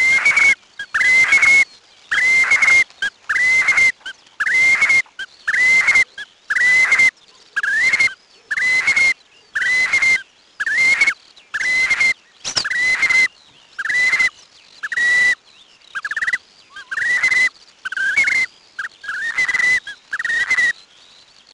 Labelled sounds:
Terek Sandpiper (Xenus cinereus)
- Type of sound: song